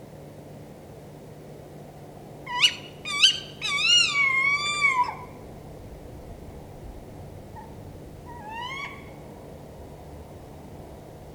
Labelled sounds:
Tawny Owl (Strix aluco)
- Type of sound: call
- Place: Great Britain (near Meppershall), Central Bedfordshire, England, United Kingdom
- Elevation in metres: 70
- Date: 2019-09-02 00:55